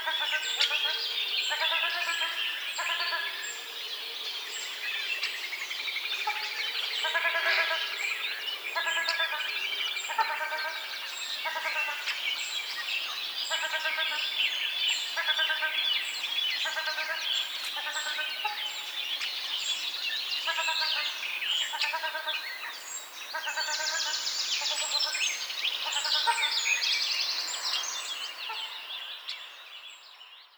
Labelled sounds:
Ruddy Shelduck (Tadorna ferruginea)
- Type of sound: call